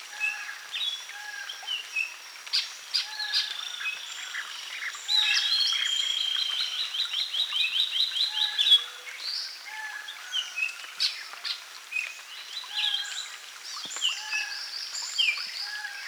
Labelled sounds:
Yellow Oriole (Icterus nigrogularis)